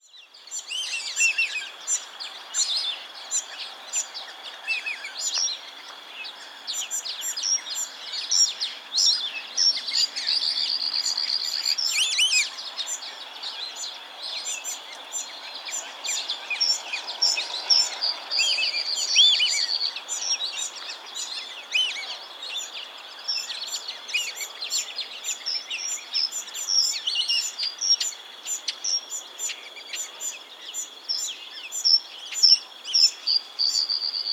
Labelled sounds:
Highland Rush Warbler (Bradypterus centralis)
- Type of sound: song
- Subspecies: centralis
- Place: Nyarutarama Lake, Kigali City, Rwanda
- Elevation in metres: 1400
- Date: 2023-07-23 07:30